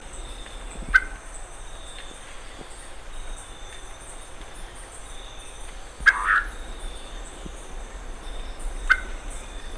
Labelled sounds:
White-necked Thrush (Turdus albicollis)
- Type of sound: call
- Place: Palmichal area, Carabobo, Venezuela
- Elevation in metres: 600
- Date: 1995-06-04 10:15
- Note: ID certainty 100%. (Archiv. tape 18 side B track 25 seq. A)